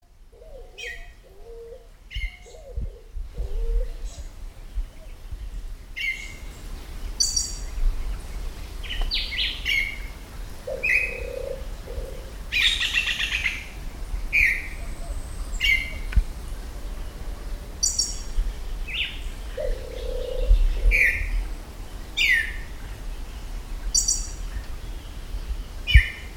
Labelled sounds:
Red-legged Thrush (Turdus plumbeus)
- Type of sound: song
- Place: Puerto Plata, Dominican Republic
- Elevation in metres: 60
- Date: 2015-01-22 08:00